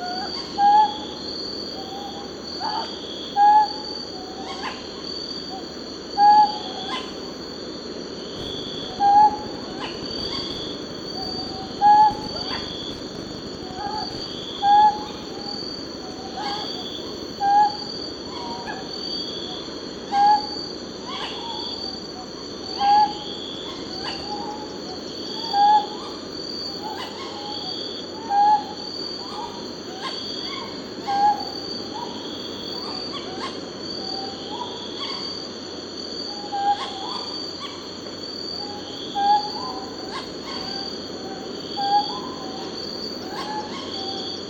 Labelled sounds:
Ryukyu Scops Owl (Otus elegans)